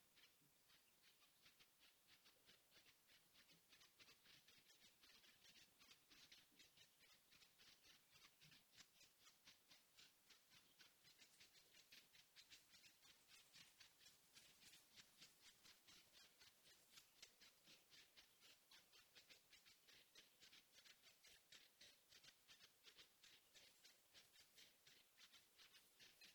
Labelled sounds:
Eurasian Reed Warbler (Acrocephalus scirpaceus)
- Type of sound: song